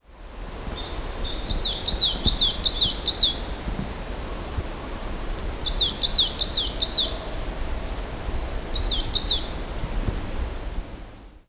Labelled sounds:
Coal Tit (Periparus ater)
- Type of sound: song
- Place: Gmina Kobiór, pszczyński, śląskie, Poland
- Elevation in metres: 260
- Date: 2019-02-15 12:00
- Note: The same bird as XC456867. High pass filter 500 Hz. ZOOM H1